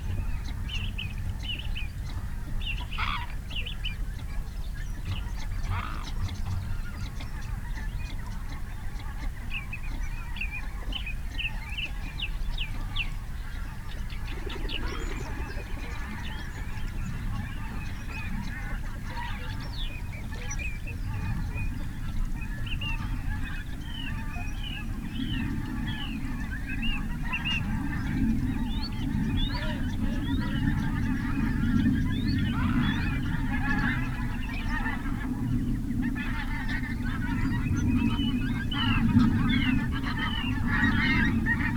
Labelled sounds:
Song Thrush (Turdus philomelos)
- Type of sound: song